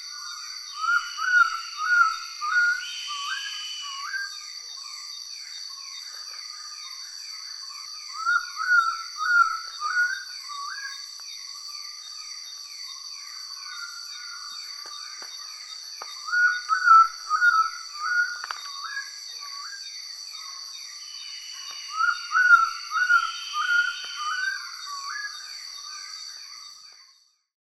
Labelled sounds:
Oriental Bay Owl (Phodilus badius)
- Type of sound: song